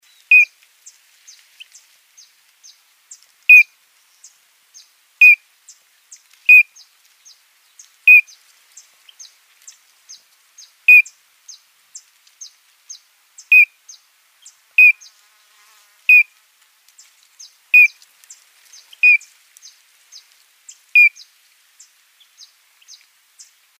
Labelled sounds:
Collared Crescentchest (Melanopareia torquata)
- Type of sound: song
- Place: Mucugê, Chapada Diamantina, Bahia, Brazil
- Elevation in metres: 900
- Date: 2011-08-12